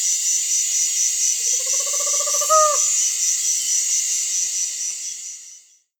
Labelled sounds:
Tropical Screech Owl (Megascops choliba)
- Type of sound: song
- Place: Reserva Natural Palmarí, Rio Javarí, AM, Brazil
- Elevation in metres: 80
- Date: 2018-09-26 18:30